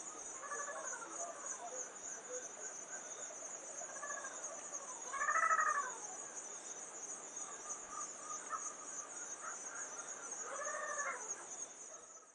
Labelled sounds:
Mourning Collared Dove (Streptopelia decipiens)
- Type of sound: call